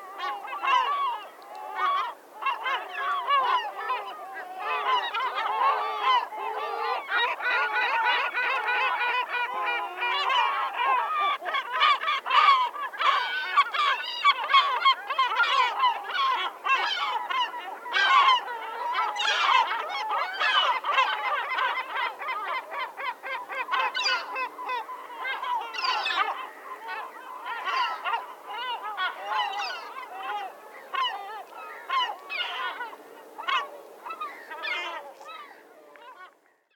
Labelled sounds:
Yellow-legged Gull (Larus michahellis)
- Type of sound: flight call